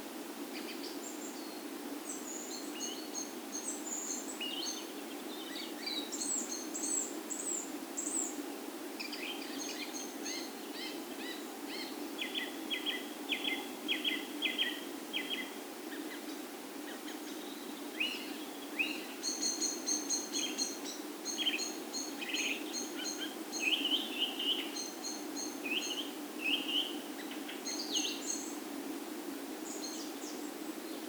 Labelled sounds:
Song Thrush (Turdus philomelos)